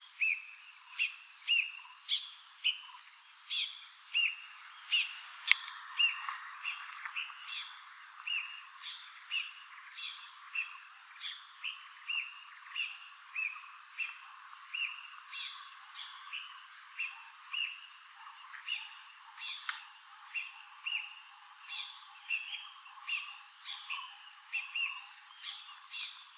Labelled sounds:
Cinereous Bulbul (Hemixos cinereus)
- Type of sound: call
- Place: Fraser's Hill, Pahang, Malaysia
- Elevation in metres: 1200
- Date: 2013-12-25 12:00